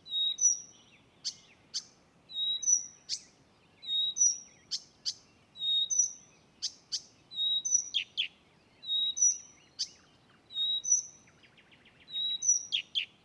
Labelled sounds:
Blyth's Reed Warbler (Acrocephalus dumetorum)
- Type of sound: song